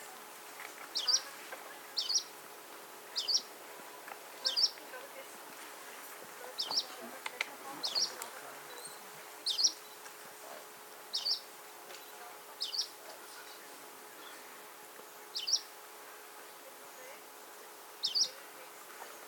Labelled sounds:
Hume's Leaf Warbler (Phylloscopus humei)
- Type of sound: call
- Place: Helgoland, Kurgelände, Germany
- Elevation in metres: 10
- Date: 2022-10-30 16:45